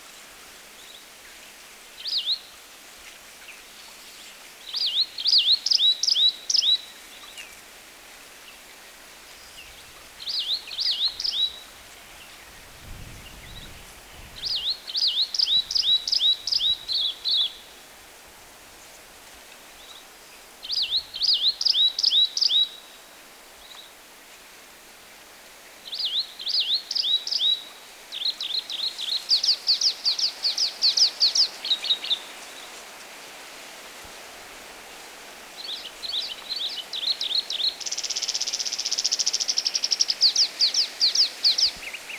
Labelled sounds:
Protea Canary (Crithagra leucoptera)
- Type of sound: song
- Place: Kransvleipoort, South Africa
- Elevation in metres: 360
- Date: 2017-11-15 07:00